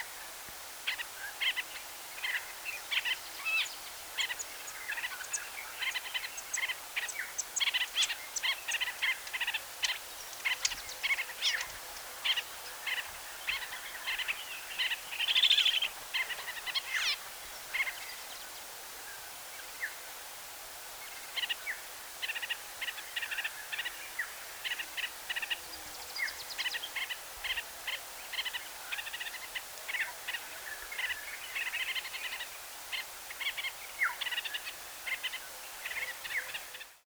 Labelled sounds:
Black-collared Bulbul (Neolestes torquatus)